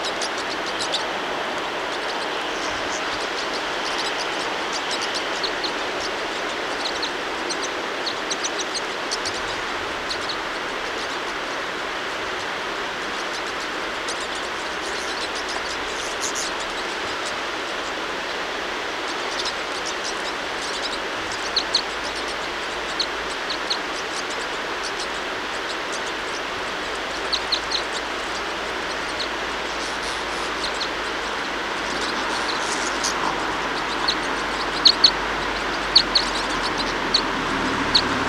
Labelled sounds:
Red Crossbill (Loxia curvirostra)
- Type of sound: call